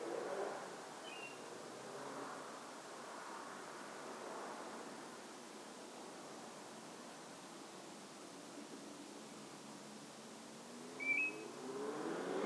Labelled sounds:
European Golden Plover (Pluvialis apricaria)
- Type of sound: call, flight call, nocturnal flight call
- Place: Knott End-on-Sea, Fylde, Lancashire, England, United Kingdom
- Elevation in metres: 0
- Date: 2019-04-20 00:48